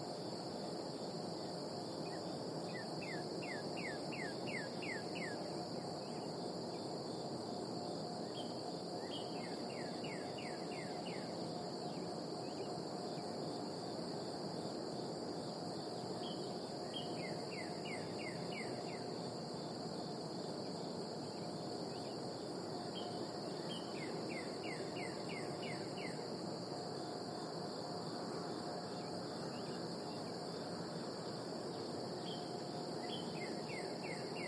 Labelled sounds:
Northern Cardinal (Cardinalis cardinalis)